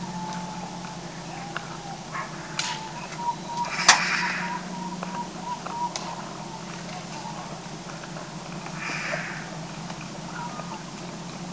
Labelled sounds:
Eurasian Magpie (Pica pica)